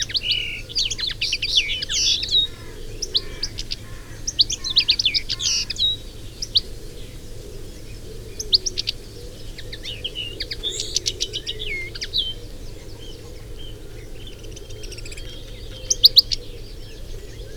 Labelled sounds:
Common Linnet (Linaria cannabina)
- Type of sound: song